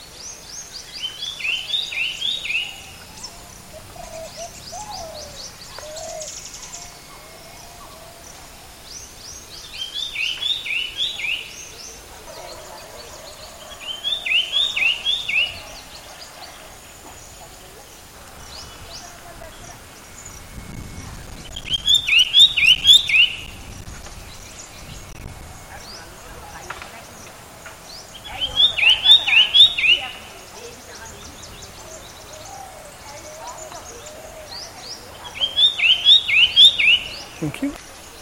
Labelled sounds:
Black-headed Cuckooshrike (Lalage melanoptera)
- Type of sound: song
- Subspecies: sykesi
- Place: Sigiriya forest, Sri Lanka
- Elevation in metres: 200
- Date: 2014-12-10 16:00